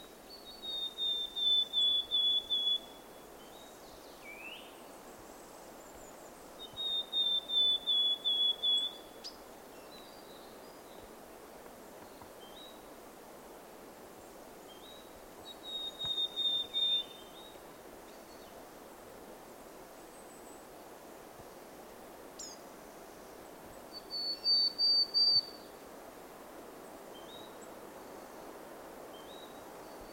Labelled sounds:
Willow Tit (Poecile montanus)
- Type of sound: song
- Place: Gmina Bukowsko (near Rzepedź), sanocki, Województwo podkarpackie, Poland
- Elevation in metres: 600
- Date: 2018-03-28 14:00
- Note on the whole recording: 2 birds foraging on the top of pine